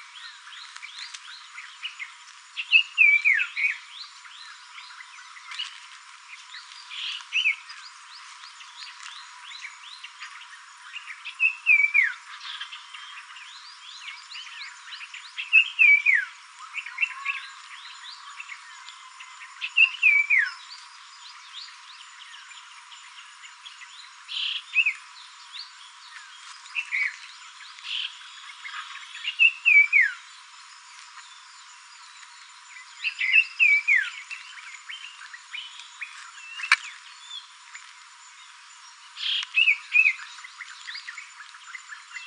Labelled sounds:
Common Iora (Aegithina tiphia)
- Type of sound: call